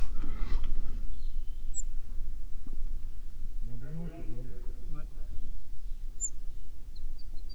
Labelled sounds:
Godlewski's Bunting (Emberiza godlewskii)
- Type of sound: call
- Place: Lamaiin Hiid, Saixan-Ovoo, Dundgovi, Mongolia
- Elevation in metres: 1300
- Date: 2023-05-28 06:53